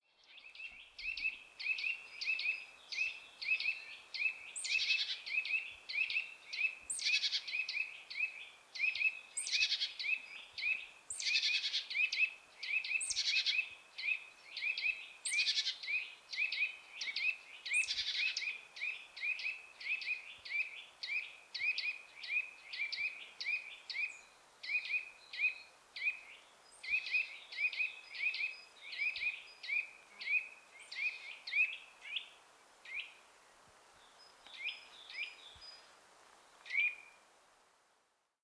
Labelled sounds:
Eurasian Nuthatch (Sitta europaea)
- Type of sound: song
- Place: Pampelonne, Tarn, Occitanie, France
- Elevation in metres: 380
- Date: 2018-04-01 13:30